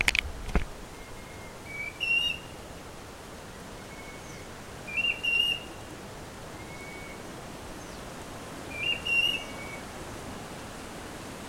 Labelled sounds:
Fan-tailed Cuckoo (Cacomantis flabelliformis)
- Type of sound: call
- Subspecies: simus
- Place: Nakobelevu, Fiji
- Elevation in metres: 300
- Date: 2010-09-18